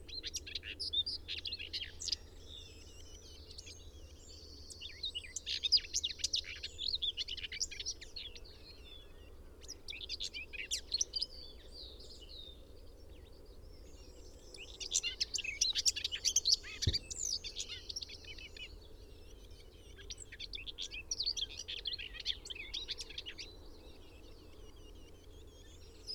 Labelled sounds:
Common Whitethroat (Curruca communis)
- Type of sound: song
- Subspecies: communis
- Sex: male
- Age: adult
- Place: Ryedale District (near Weaverthorpe), North Yorkshire, England, United Kingdom
- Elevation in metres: 90
- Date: 2020-07-13 07:36
- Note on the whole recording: Whitethroat song ... dpa 4060s in parabolic to Mixpre3 ... not edited ... background noise